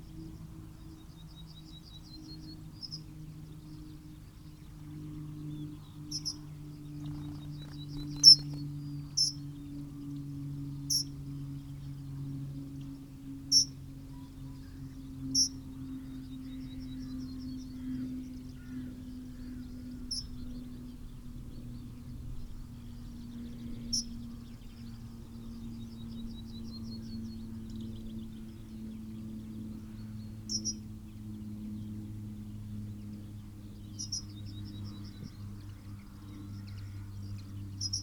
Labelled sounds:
Dunnock (Prunella modularis)
- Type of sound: call